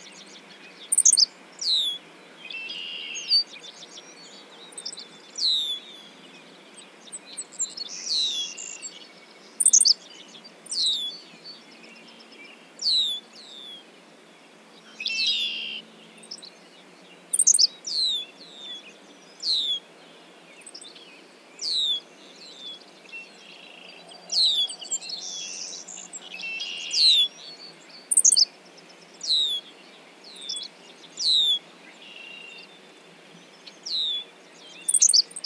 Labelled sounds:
Henslow's Sparrow (Centronyx henslowii)
- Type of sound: song